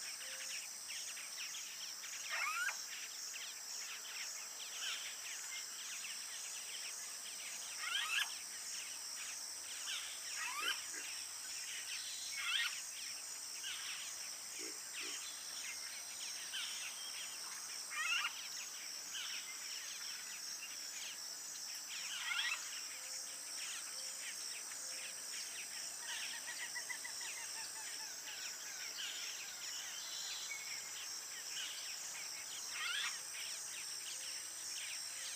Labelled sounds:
Smooth-billed Ani (Crotophaga ani)
- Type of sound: call